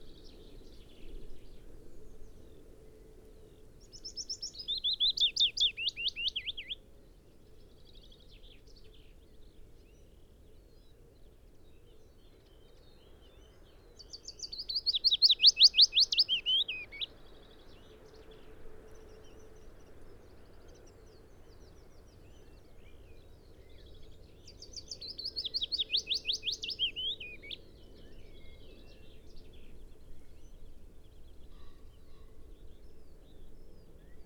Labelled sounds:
Willow Warbler (Phylloscopus trochilus)
- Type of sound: song